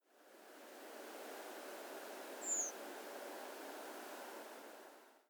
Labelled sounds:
Redwing (Turdus iliacus)
- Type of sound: flight call, nocturnal flight call
- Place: Tychy Hetmańska (near Tychy), Tychy, śląskie, Poland
- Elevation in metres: 260
- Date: 2020-04-12 03:54